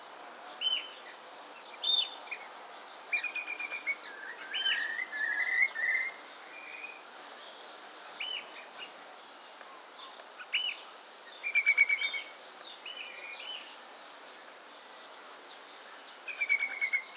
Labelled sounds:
Eurasian Whimbrel (Numenius phaeopus)
- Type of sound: call, flight call, song
- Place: Knott End-on-Sea, Fylde, Lancashire, England, United Kingdom
- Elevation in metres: 0
- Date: 2020-04-09 09:42